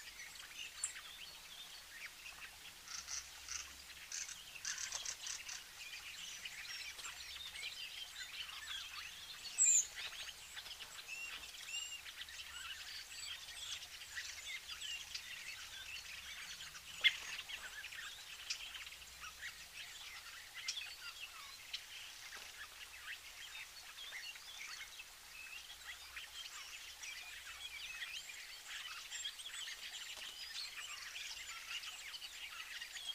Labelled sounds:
Redwing (Turdus iliacus)